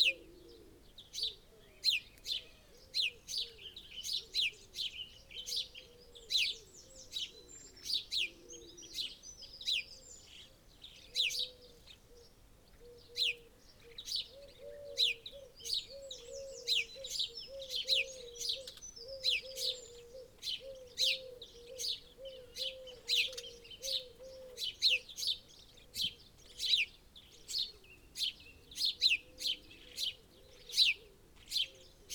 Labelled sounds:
House Sparrow (Passer domesticus)
- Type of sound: call